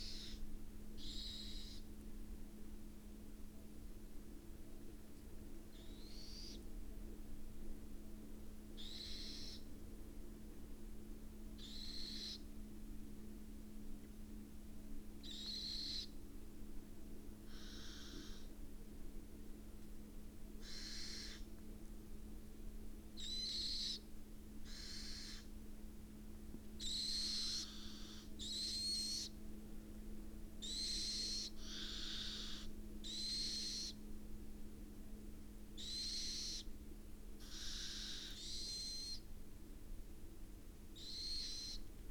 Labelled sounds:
Little Owl (Athene noctua)
- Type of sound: call
- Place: Ryedale District (near Helperthorpe), North Yorkshire, England, United Kingdom
- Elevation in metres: 70
- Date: 2017-07-16 22:47